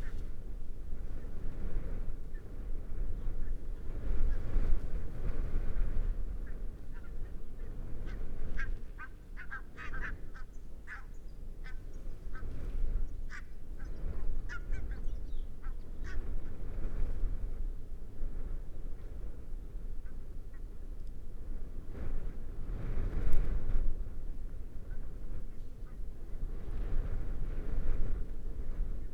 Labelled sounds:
Barnacle Goose (Branta leucopsis)
- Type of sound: call